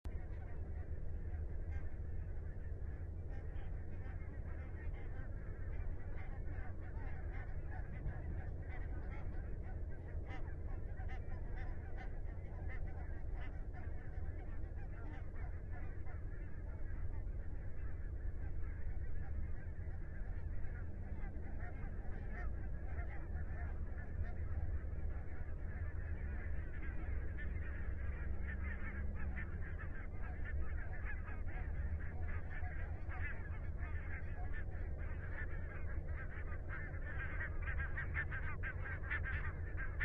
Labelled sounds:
Barnacle Goose (Branta leucopsis)
- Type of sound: call
- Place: Banck's polder, Schiermonnikoog, Netherlands
- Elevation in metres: 0
- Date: 2008-12-30 10:43
- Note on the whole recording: quietly 'conversing' group, then shift to disturbed group far away of which a few bird fly in (around 1.00). these make different sounds